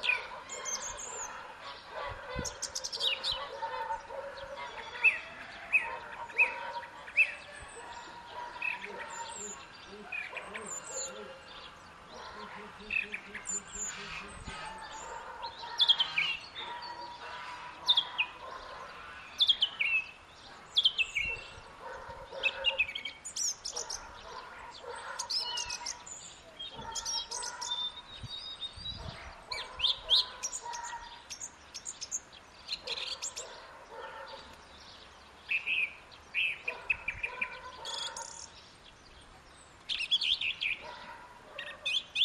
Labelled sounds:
Song Thrush (Turdus philomelos)
- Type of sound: song